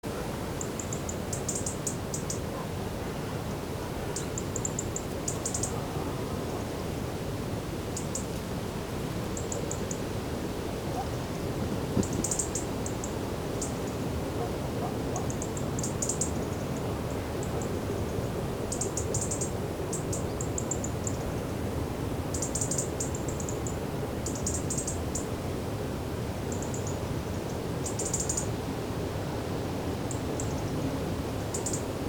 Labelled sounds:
European Robin (Erithacus rubecula)
- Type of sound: alarm call
- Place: Kharabalinskiy rayon, Astrakhanskaya oblast', Russian Federation
- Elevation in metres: -20
- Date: 2016-10-15 08:00